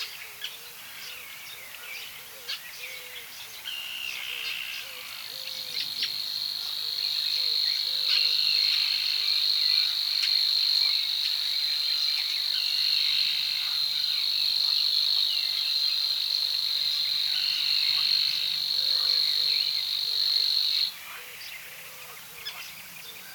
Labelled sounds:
Savi's Warbler (Locustella luscinioides)
- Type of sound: song